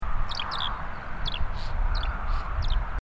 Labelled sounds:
Eurasian Skylark (Alauda arvensis)
- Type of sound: call, flight call
- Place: Road End (near Toab), Shetland Islands, Scotland, United Kingdom
- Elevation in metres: 10
- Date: 2022-09-27 08:00
- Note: Series of calls from bird near edge of airstrip